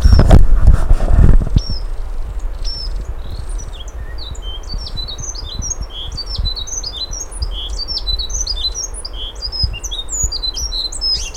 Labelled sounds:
Timberline Wren (Thryorchilus browni)
- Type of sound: song